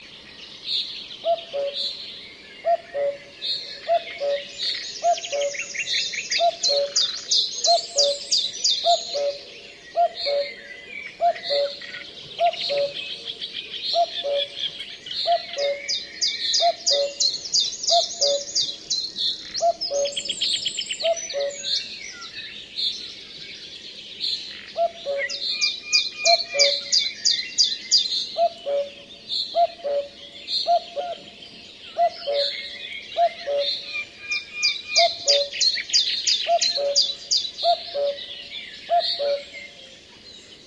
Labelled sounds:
Common Cuckoo (Cuculus canorus)
- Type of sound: song
- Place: Bar & Restaurant At Sea (near Dronten), Dronten, Flevoland, Netherlands
- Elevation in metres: 0
- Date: 2018-05-19 06:00